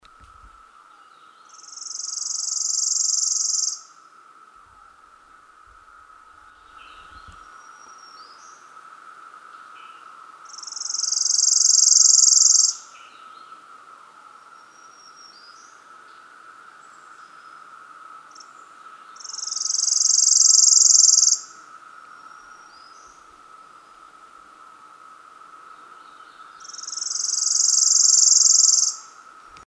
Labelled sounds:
Worm-eating Warbler (Helmitheros vermivorum)
- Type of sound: call, song
- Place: Schoolhouse Gap Trail, Great Smoky Mountains National Park, Tennessee, United States
- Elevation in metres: 500
- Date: 2012-05-02